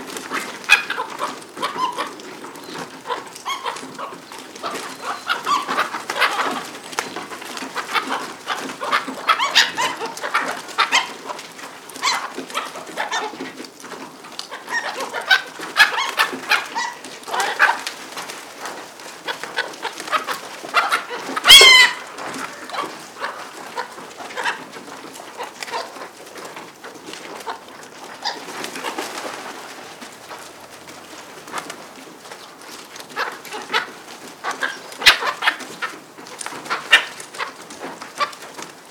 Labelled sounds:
Black-headed Gull (Chroicocephalus ridibundus)
- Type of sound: call, aggresive call, defensive call
- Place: Arnhem, Arnhem, Gelderland, Netherlands
- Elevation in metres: 10
- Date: 2018-03-03 12:22